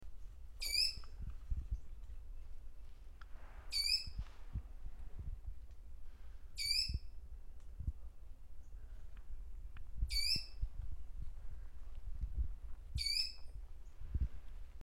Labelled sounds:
Santa Marta Antpitta (Grallaria bangsi)
- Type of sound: call
- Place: Sierra Nevada de Santa Marta, Magdalena, Colombia
- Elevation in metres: 2100
- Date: 2008-01-31 08:30
- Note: Didn't hear a single bird singing during the three days here, though they called often. No playback, this bird not seen